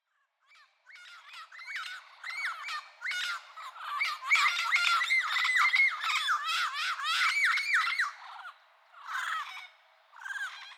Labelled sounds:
Yellow-headed Amazon (Amazona oratrix)
- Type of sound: call
- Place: Stuttgart, Stuttgart, Baden-Württemberg, Germany
- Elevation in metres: 240
- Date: 2022-05-24 07:00
- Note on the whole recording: Two couples in one tree each